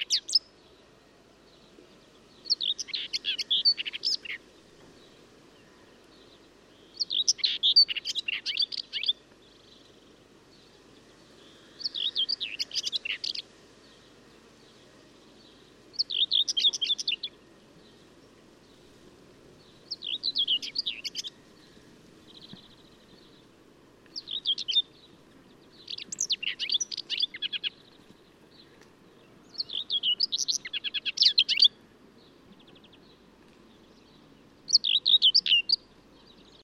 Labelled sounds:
Common Whitethroat (Curruca communis)
- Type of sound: song